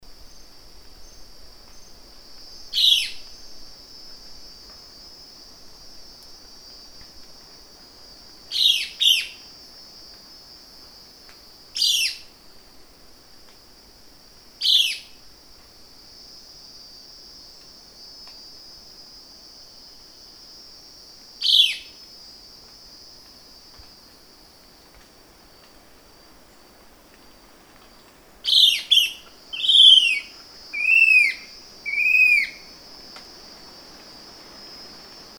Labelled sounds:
Spotted Woodcreeper (Xiphorhynchus erythropygius)
- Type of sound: call
- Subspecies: insolitus
- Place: Cerro Vistamares, Chagres NP, Panama
- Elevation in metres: 900
- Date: 2015-07-03 18:30